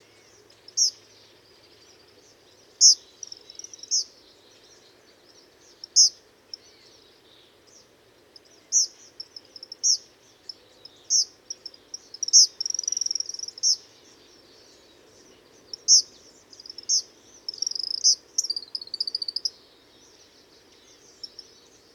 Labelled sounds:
Eastern Kingbird (Tyrannus tyrannus)
- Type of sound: call
- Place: Okanagan-Similkameen, British Columbia, Canada
- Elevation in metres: 280
- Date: 2000-07-31 05:30